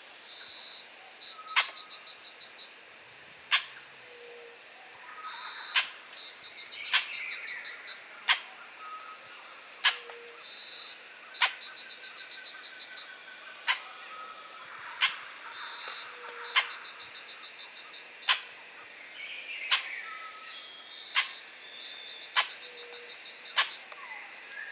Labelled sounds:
Peruvian Recurvebill (Syndactyla ucayalae)
- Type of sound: call